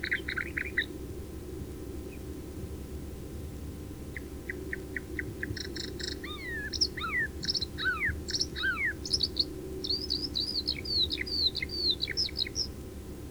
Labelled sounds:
Marsh Warbler (Acrocephalus palustris)